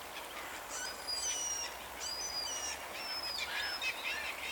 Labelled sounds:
Common Gull (Larus canus)
- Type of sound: call
- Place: Bernissart, Hainaut, Wallonie, Belgium
- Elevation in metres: 20
- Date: 2021-01-27 16:00
- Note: Gulls on a pond. Recorded: Birds calling while on the water Recording equipment: AudioMoth v1.1.0